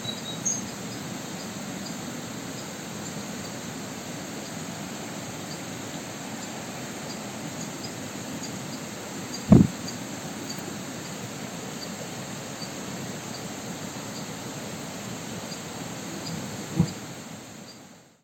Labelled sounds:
Lesser Spotted Woodpecker (Dryobates minor)
- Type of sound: alarm call